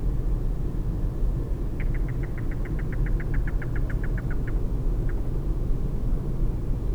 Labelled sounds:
Yellow-billed Cuckoo (Coccyzus americanus)
- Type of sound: nocturnal flight call
- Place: Cheltenham Township (near Elkins Park), Montgomery County, Pennsylvania, United States
- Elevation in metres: 60
- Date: 2014-05-27 03:16